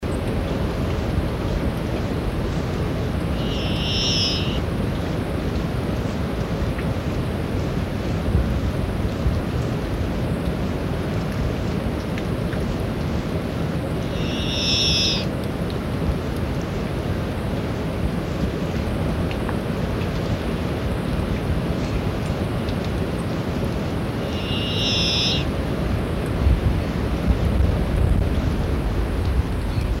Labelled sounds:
Plumbeous Sierra Finch (Geospizopsis unicolor)
- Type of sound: song
- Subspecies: geospizopsis
- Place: Loja: páramo of Cordillera Las Lagunillas, Ecuador
- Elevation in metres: 3400
- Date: 2003-02-12